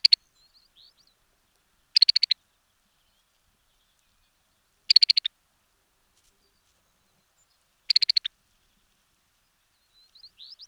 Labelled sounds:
Smith's Longspur (Calcarius pictus)
- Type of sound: call